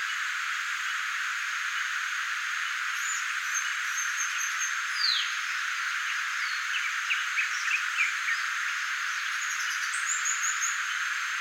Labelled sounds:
Thick-billed Seedeater (Crithagra burtoni)
- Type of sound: song